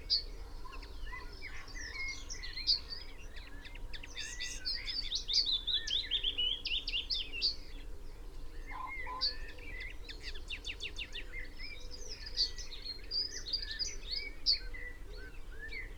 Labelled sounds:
Willow Warbler (Phylloscopus trochilus)
- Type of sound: song